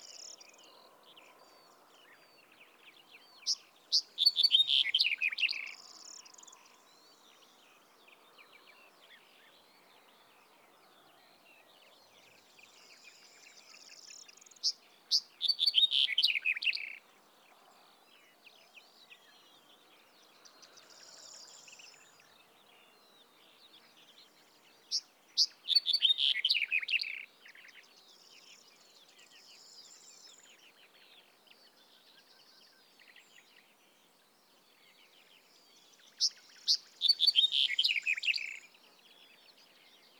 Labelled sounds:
Black-headed Bunting (Emberiza melanocephala)